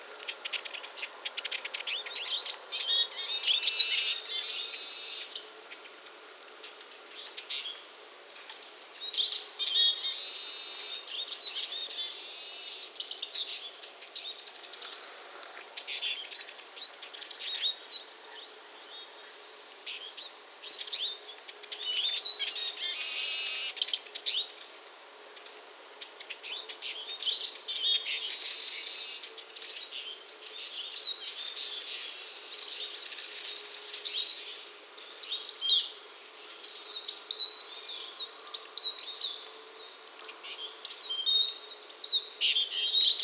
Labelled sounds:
Eurasian Siskin (Spinus spinus)
- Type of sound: flight call, song
- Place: Włodawa, włodawski, lubelskie, Poland
- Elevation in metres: 170
- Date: 2019-03-19 09:00